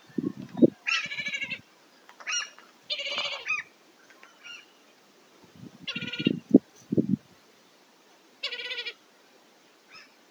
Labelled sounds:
Common Gull (Larus canus)
- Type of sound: begging call, call
- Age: adult, juvenile
- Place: Å, Moskenes, Nordland, Norway
- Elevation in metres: 0
- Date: 2023-07-22 14:30
- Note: call of fledgling, and adult